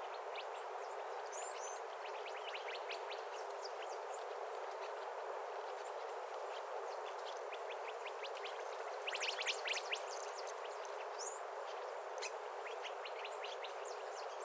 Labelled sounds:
Tit-like Dacnis (Xenodacnis parina)